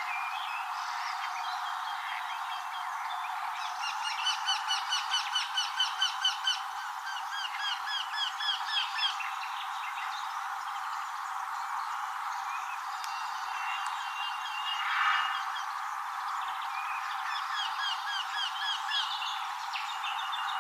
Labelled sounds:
Eurasian Wryneck (Jynx torquilla)
- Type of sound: song